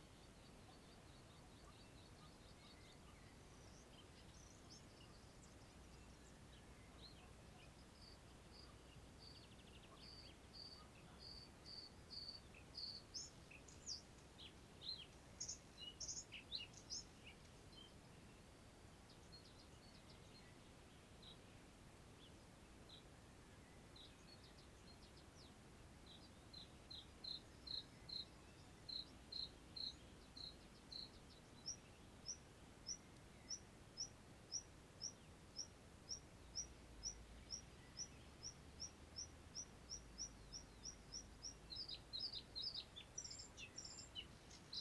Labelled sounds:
Bluethroat (Luscinia svecica)
- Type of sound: song